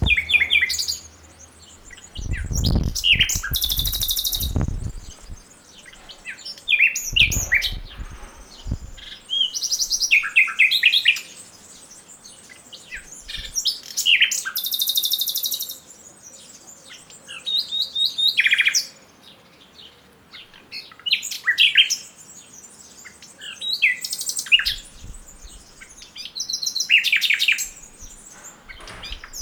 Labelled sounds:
Common Nightingale (Luscinia megarhynchos)
- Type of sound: song
- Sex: male
- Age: adult
- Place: Boujan-sur-Libron, Hérault, Occitanie, France
- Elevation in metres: 60
- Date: 2020-05-03 12:30